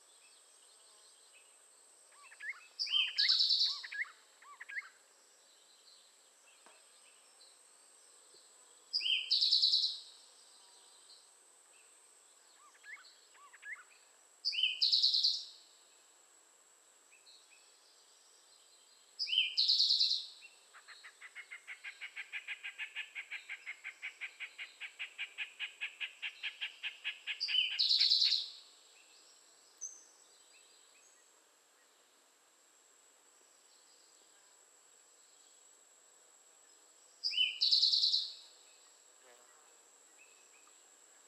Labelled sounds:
Spotted Towhee (Pipilo maculatus)
- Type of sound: song